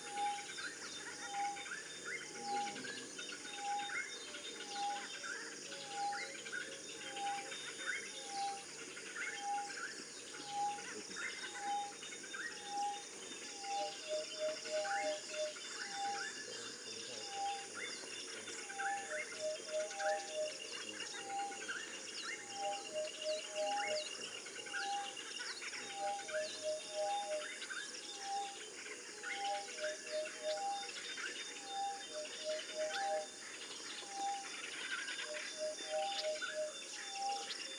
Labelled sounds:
Lowland Sooty Boubou (Laniarius leucorhynchus)
- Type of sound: song